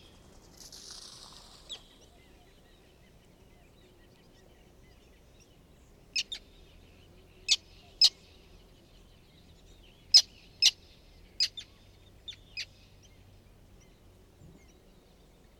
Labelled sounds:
Arctic Tern (Sterna paradisaea)